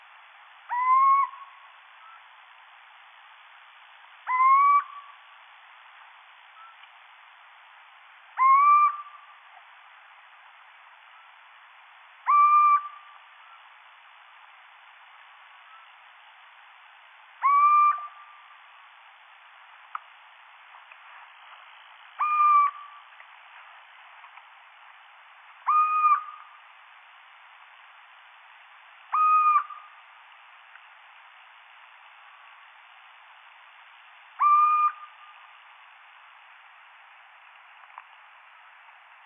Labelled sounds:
Little Owl (Athene noctua)
- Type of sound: call
- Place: Valle de Lecrín (near Padul), Granada, Andalusia, Spain
- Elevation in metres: 1200
- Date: 2014-05-07 23:00